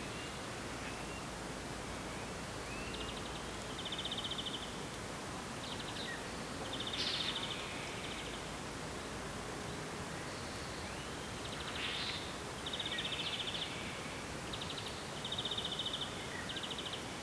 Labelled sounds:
European Greenfinch (Chloris chloris)